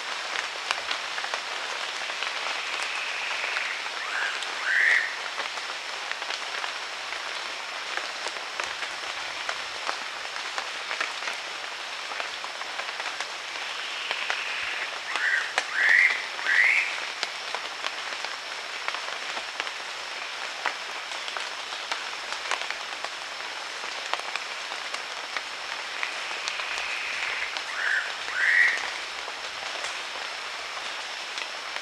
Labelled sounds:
Cryptic Treehunter (Cichlocolaptes mazarbarnetti)